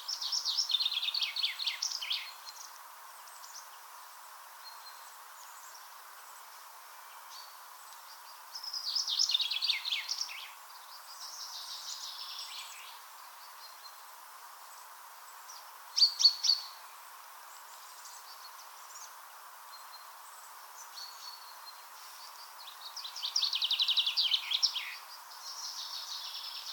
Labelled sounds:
Common Chaffinch (Fringilla coelebs)